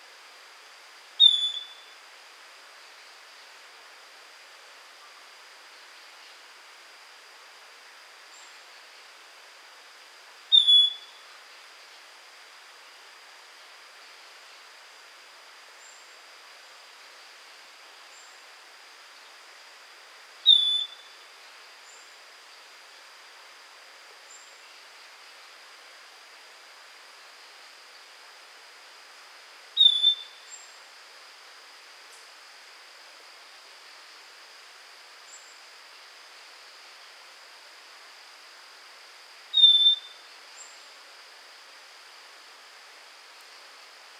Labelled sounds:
Southern Nightingale-Wren (Microcerculus marginatus)
- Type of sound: song